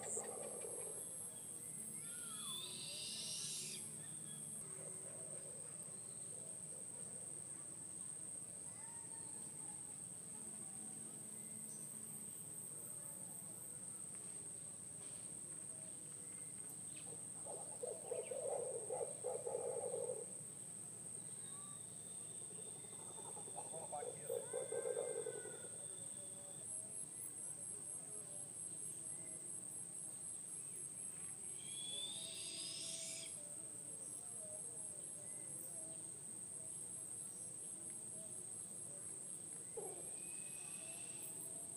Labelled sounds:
Dusky Eagle-Owl (Bubo coromandus)
- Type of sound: call
- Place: Lowdobe, Sundarbans, Khulna Division, Bangladesh
- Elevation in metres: 10
- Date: 2014-11-07 17:00